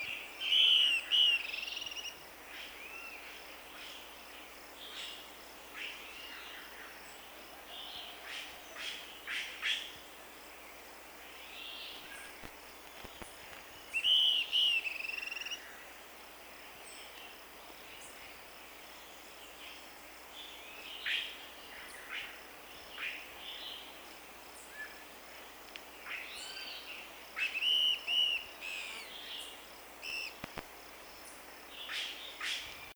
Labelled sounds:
Dusky-capped Flycatcher (Myiarchus tuberculifer)
- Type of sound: alarm call